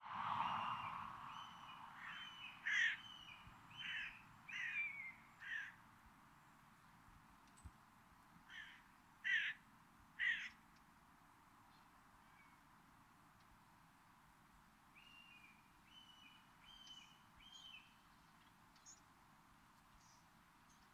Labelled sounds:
Common Buzzard (Buteo buteo)
- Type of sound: begging call
- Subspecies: buteo
- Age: nestling
- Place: Lee Road, Cork, County Cork, Ireland
- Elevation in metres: 30
- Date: 2020-07-23 17:04
- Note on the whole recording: Calls from either a well-grown nestling Common Buzzard or a very recently fledged and unseen perched juvenile. Some interference from traffic noise. Notch filter applied below 600Hz, noise reduction also applied